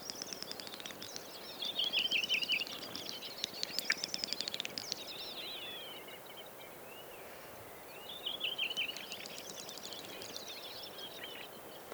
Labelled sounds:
Great Snipe (Gallinago media)
- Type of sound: lekking display male